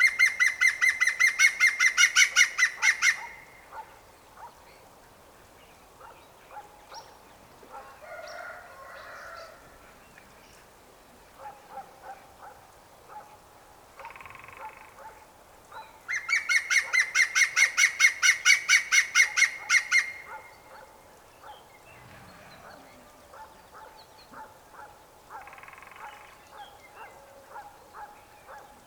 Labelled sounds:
European Green Woodpecker (Picus viridis)
- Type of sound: song